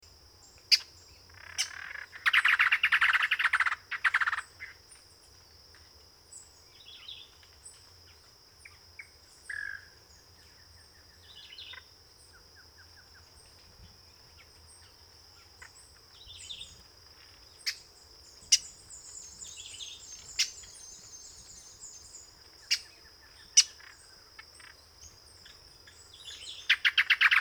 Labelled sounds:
Slaty Spinetail (Synallaxis brachyura)
- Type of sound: call, song
- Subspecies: caucae
- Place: Darien, Valle del Cauca, Colombia
- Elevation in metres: 1600
- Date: 2010-06-21 09:50